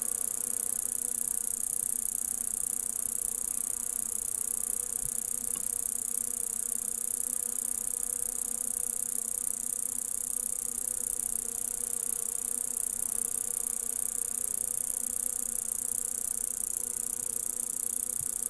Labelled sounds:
Heath Bushcricket (Gampsocleis glabra)
- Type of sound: calling song